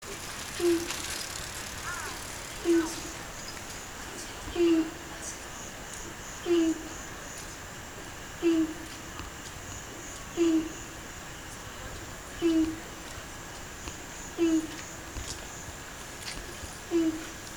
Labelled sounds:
Malayan Night Heron (Gorsachius melanolophus)
- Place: School of Forestry and Resource Conservation, National Taiwan University, Taipei City, Taiwan
- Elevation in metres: 15
- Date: 2011-04-21 20:02